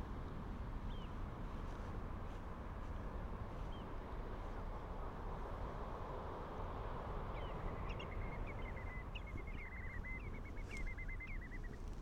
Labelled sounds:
Eurasian Whimbrel (Numenius phaeopus)
- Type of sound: call